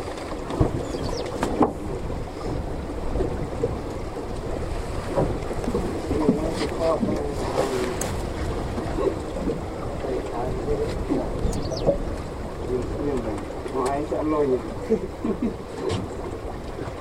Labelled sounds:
Mekong Wagtail (Motacilla samveasnae)
- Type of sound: call